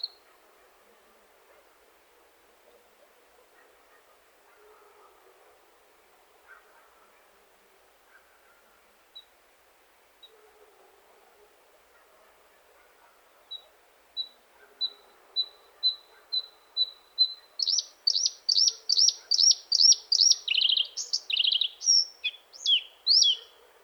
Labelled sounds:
Bluethroat (Luscinia svecica)
- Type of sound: song